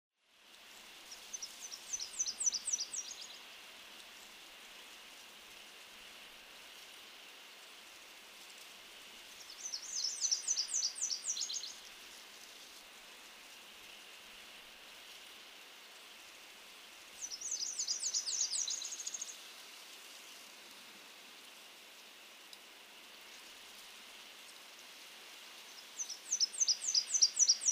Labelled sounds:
Nashville Warbler (Leiothlypis ruficapilla)
- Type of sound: song
- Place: Huron National Forest, near Mio, Michigan, United States
- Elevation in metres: 360
- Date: 2011-05-15 16:16